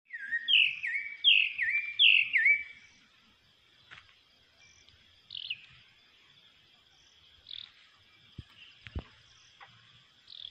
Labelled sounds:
Rüppell's Robin-Chat (Cossypha semirufa)
- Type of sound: imitation
- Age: adult
- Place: Mandegee farm, oloitoktok, Kenya
- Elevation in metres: 1500
- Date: 2020-10-27 17:58
- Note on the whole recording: a bird mimicking various birds and human whistles